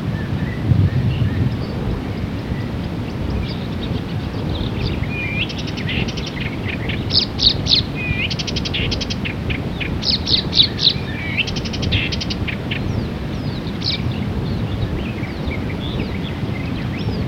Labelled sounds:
Blyth's Reed Warbler (Acrocephalus dumetorum)
- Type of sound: song